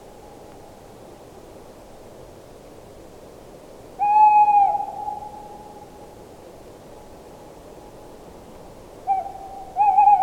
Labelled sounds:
Tawny Owl (Strix aluco)